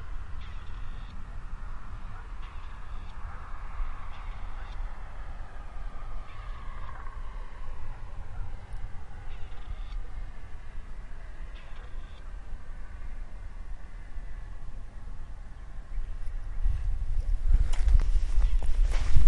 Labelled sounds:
Grey Partridge (Perdix perdix)
- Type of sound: call